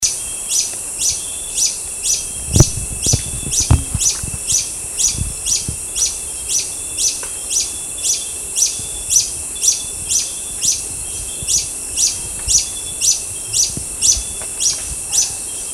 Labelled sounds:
Long-billed Hermit (Phaethornis longirostris)
- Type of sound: song
- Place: La Selva Biological Station, Sarapiqui, Heredia, Costa Rica
- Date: 2010-05-25 14:44